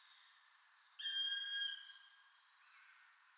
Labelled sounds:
Black Woodpecker (Dryocopus martius)
- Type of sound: call
- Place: Arrondissement de Brest (near La Forest-Landerneau), Finistere, Brittany, France
- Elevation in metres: 100
- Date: 2022-04-03 09:30